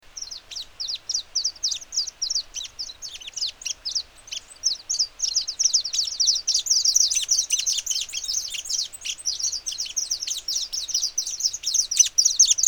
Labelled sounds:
Chestnut-bellied Flowerpiercer (Diglossa gloriosissima)
- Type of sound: song
- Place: RNA El Colibrí del Sol, Páramo de Frontino, Antioquia, Colombia
- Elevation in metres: 3000
- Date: 2011-06-20 10:30
- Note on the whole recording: song from a pair of birds, in response to playback